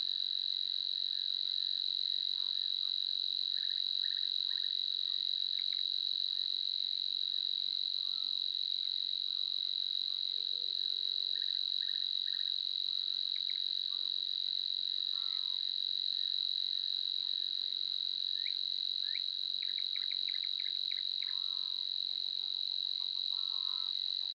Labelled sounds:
Savi's Warbler (Locustella luscinioides)
- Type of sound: song